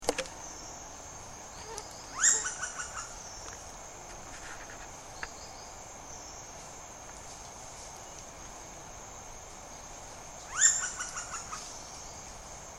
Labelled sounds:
Kaempfer's Woodpecker (Celeus obrieni)
- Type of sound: song
- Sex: female
- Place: Tocantins, Brazil
- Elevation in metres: 220
- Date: 2009-02-24 07:00